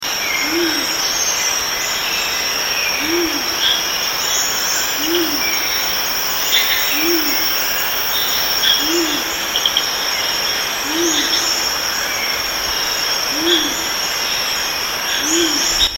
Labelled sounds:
Yellow-breasted Fruit Dove (Ptilinopus occipitalis)
- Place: Hamut Camp #1, Baliuag, Sierra Madre Mountains, Luzon, Philippines
- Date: 2009-05-16 07:00